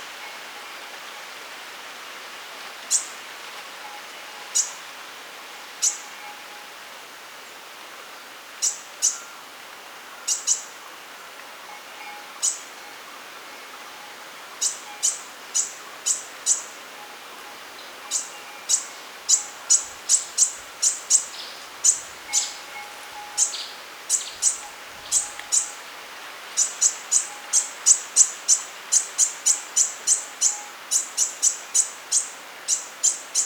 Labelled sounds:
Black-throated Sunbird (Aethopyga saturata)
- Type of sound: call